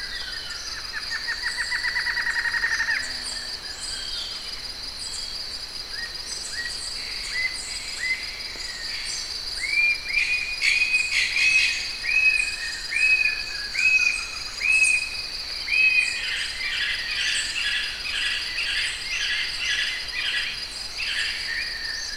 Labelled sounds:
Coppery-chested Jacamar (Galbula pastazae)